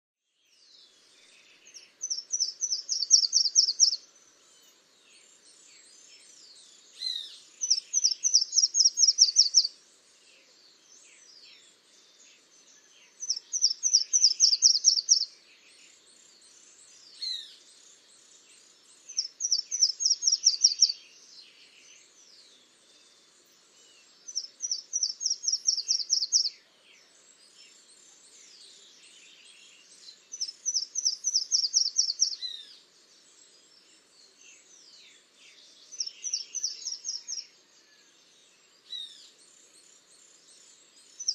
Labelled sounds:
Slate-throated Whitestart (Myioborus miniatus)
- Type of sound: song
- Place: El Encanto Lodge, Palestina, Huila, Colombia
- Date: 2021-11-17 05:30